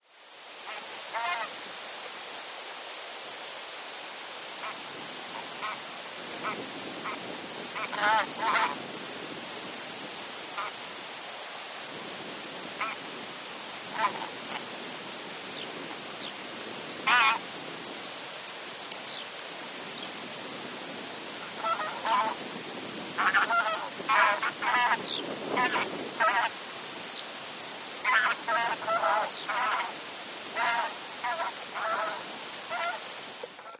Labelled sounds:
Tundra Bean Goose (Anser serrirostris)
- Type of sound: flight call
- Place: zhangguanying, Zhangjiakou, Hebei, China
- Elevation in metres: 500
- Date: 2023-03-18 17:39
- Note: flock flying overhead, rose from the flooded planes by the fields